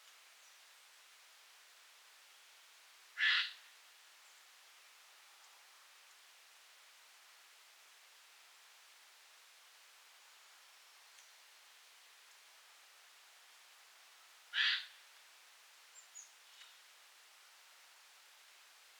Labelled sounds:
Eurasian Jay (Garrulus glandarius)